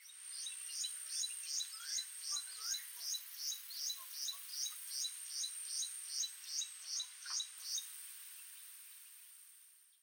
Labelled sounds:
Tawny-flanked Prinia (Prinia subflava)
- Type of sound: song
- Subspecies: melanorhyncha
- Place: Valley NE of Coyah, Guinea
- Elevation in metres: 110
- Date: 2016-09-04 09:30
- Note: Presumed to be this subspecies here